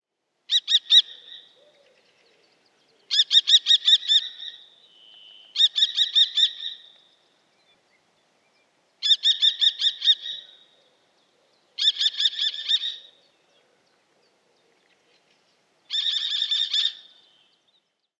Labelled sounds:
Common Kestrel (Falco tinnunculus)
- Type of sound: alarm call
- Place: Kraddsele, Sorsele Municipality, Västerbotten County, Sweden
- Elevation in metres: 440
- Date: 2023-06-29 01:30